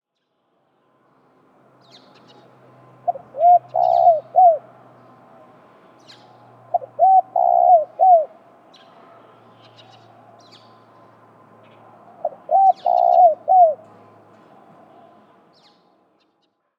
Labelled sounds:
Spotted Dove (Spilopelia chinensis)
- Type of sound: song
- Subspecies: chinensis
- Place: Tianlin Community, Shanghai, China
- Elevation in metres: 10
- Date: 2023-03-15 10:26